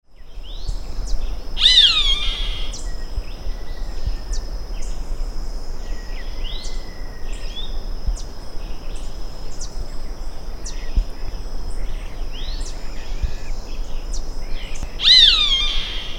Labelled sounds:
Roadside Hawk (Rupornis magnirostris)
- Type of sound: call
- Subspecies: occiduus
- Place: Peru Above Cirialo, Cusco, Peru
- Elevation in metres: 1000
- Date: 2009-03-12 9:25